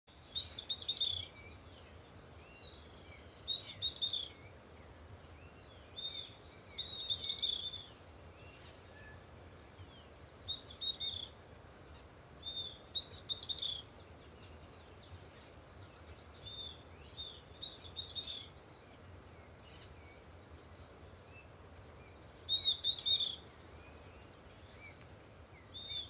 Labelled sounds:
Southern Beardless Tyrannulet (Camptostoma obsoletum)
- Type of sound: call, song
- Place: Finca El Placer, El Rosario, Caldas, Colombia
- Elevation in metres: 1300
- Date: 2022-12-31 07:30
- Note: Two birds counter signing, one close in a Leucaena tree in a coffee plantation and one more distant bird